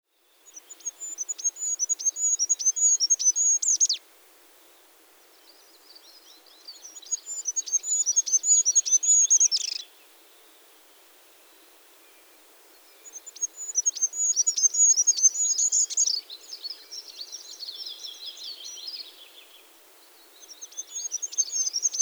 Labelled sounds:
Goldcrest (Regulus regulus)
- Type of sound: song
- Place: Klyftamon Västergötland, Sweden
- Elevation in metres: 150
- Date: 1977-05-08 00:00
- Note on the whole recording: recording is increased by 12 db